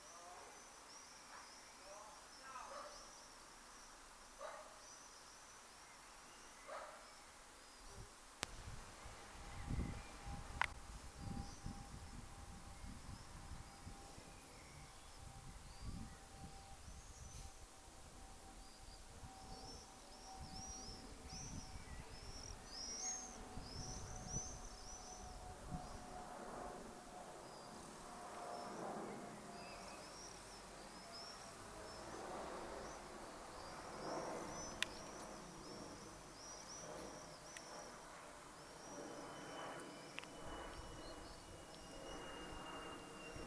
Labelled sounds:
Common Swift (Apus apus)